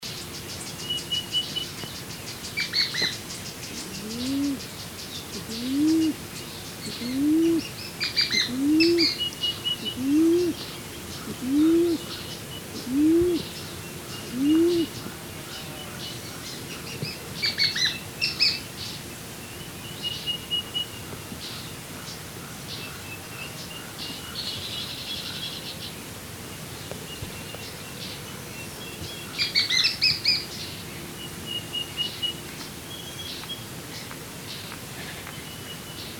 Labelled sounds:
Band-tailed Pigeon (Patagioenas fasciata)
- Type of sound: song
- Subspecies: albilinea
- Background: Synallaxis fuscorufa (song), Aratinga wagleri (calls), Mecocerculus leucophrys (song), Aulacorhynchus prasinus (song)
- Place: Magdalena: San Lorenzo ridge, Sierra Nevada de Santa Marta, Colombia
- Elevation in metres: 2580
- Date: 2007-02-04 06:25
- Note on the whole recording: Humid forest. Krabbe (2008) cut 1. Tape reference: B 248-271